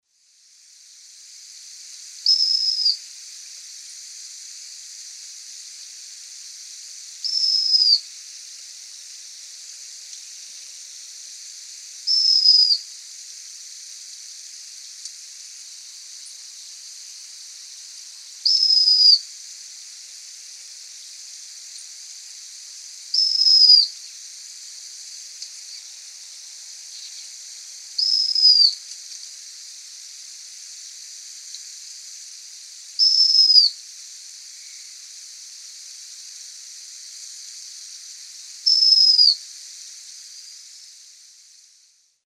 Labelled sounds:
Patagonian Tyrant (Colorhamphus parvirostris)
- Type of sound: song
- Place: PN Lago Puelo, Chubut, Argentina